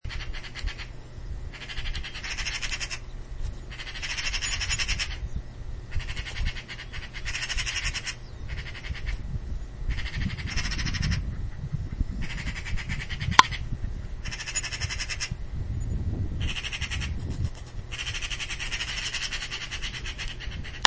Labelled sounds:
Eurasian Magpie (Pica pica)
- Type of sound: alarm call
- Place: Donske, Ukraine
- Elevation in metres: 280
- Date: 2019-06-09 10:00